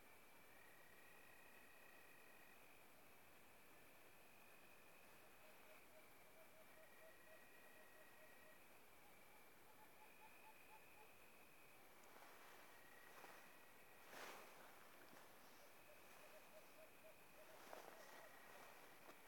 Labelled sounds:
Whiskered Screech Owl (Megascops trichopsis)